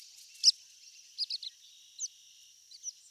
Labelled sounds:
Buff-bellied Pipit (Anthus rubescens)
- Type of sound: call
- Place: San Lorenzo Cacaotepec, San Lorenzo Cacaotepec, Oaxaca, Mexico
- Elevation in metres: 1600
- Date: 2021-04-11 08:30